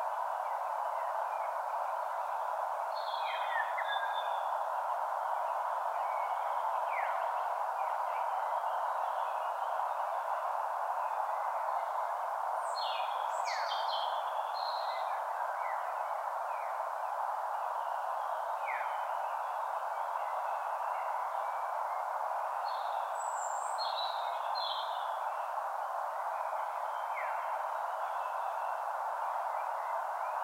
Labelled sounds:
Eurasian Golden Oriole (Oriolus oriolus)
- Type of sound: song